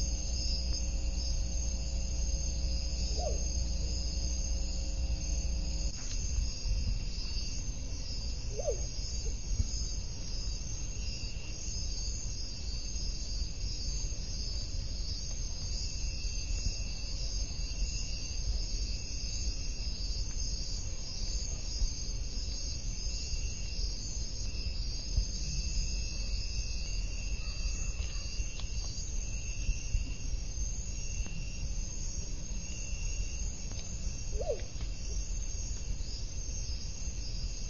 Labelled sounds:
Mottled Owl (Strix virgata)
- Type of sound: song